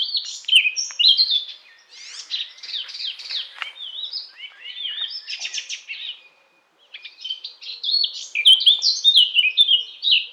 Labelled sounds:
Icterine Warbler (Hippolais icterina)
- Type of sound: song